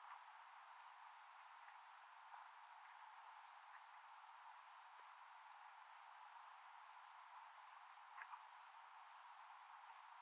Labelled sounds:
Great Tit (Parus major)
- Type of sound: call